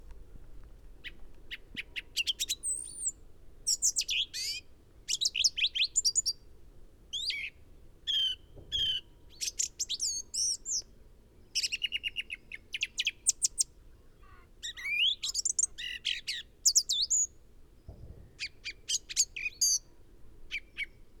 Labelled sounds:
Song Thrush (Turdus philomelos)
- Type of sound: song
- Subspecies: clarkei
- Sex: male
- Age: adult
- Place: Ryedale Dstrict (near Helperthorpe), North Yorkshire, England, United Kingdom
- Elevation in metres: 80
- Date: 2021-03-14 07:09